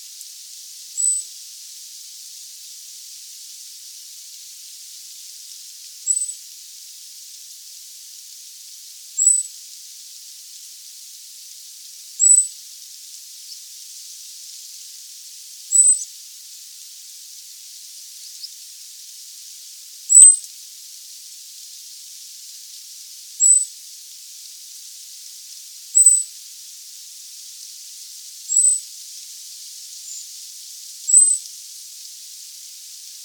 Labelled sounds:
Common Blackbird (Turdus merula)
- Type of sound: call